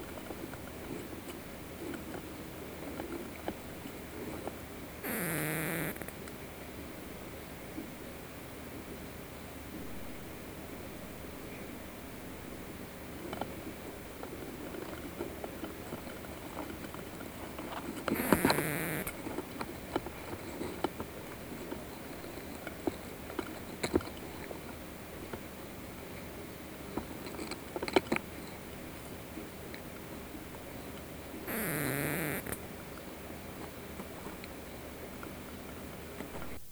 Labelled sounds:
Poecilimon pulcher
- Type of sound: calling song